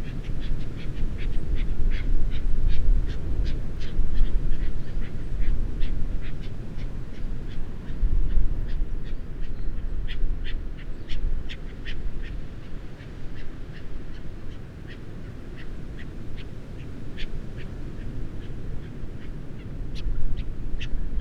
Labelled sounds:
Red-legged Partridge (Alectoris rufa)
- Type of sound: call